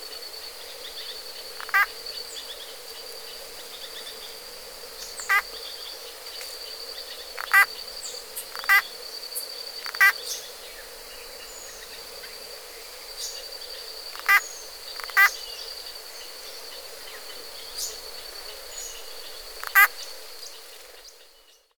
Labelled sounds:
Rio de Janeiro Antbird (Cercomacra brasiliana)
- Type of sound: song